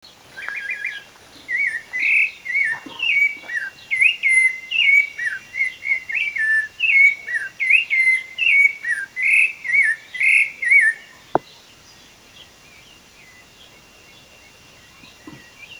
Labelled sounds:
Rufous-bellied Thrush (Turdus rufiventris)
- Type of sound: song
- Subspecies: rufiventris
- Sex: male
- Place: Pelotas, Pelotas, Rio Grande do Sul, Brazil
- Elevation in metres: 0
- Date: 2015-10-07 05:30